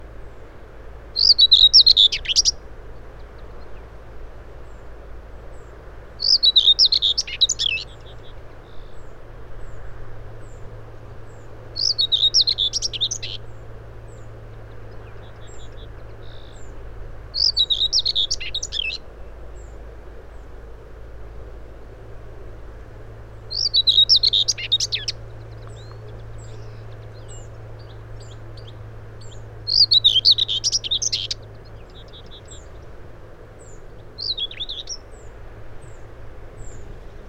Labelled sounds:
Common Whitethroat (Curruca communis)
- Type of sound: imitation, song, mimicry/imitation
- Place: Ireland (near Arklow), Wicklow, County Wicklow, Ireland
- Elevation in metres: 20
- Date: 2021-06-30 11:00